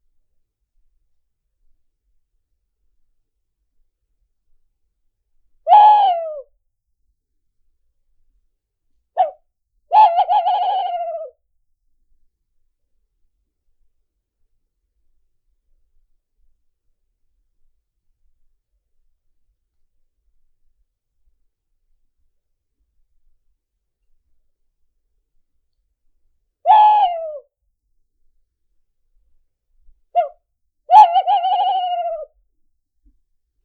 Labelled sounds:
Tawny Owl (Strix aluco)
- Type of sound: song